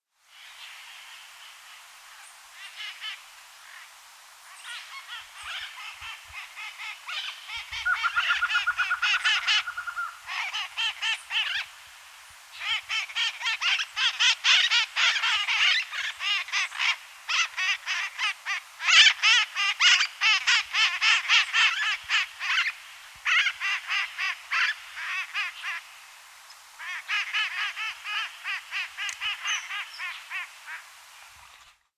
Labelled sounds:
Red-masked Parakeet (Psittacara erythrogenys)
- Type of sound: call
- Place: El Limon, Lambayeque, Peru
- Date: 2007-12-25 08:30
- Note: ID certainty 100%. (Archiv. tape 521 side A track 131 seq. A)